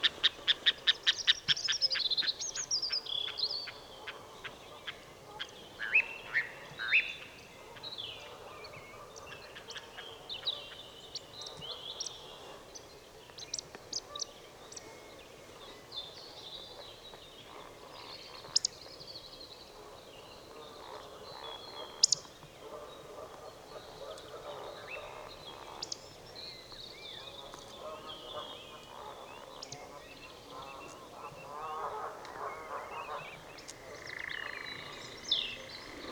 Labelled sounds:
European Nightjar (Caprimulgus europaeus)
- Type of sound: call, flight call
- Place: Rochefort-en-Yvelines, Yvelines, Île-de-France, France
- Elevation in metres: 110
- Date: 2020-05-16 21:00